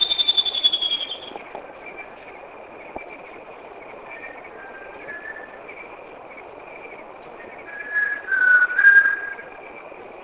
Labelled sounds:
Slaty-crowned Antpitta (Grallaricula nana)
- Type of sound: song
- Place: La Mucuy, Sierra Nevada NP, Merida, Venezuela
- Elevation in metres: 2100